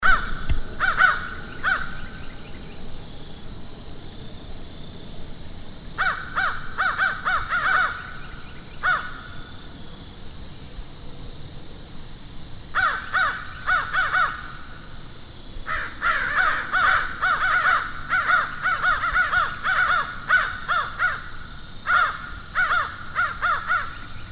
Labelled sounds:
American Crow (Corvus brachyrhynchos)
- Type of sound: call
- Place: Skippack (near Collegeville), Montgomery County, Pennsylvania, United States
- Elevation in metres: 40
- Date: 2014-09-21 06:30